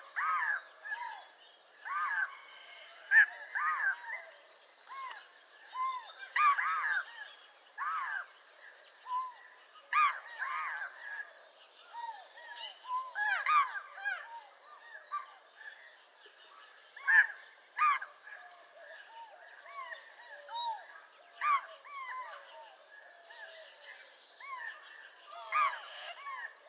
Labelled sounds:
Sinaloa Crow (Corvus sinaloae)
- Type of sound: call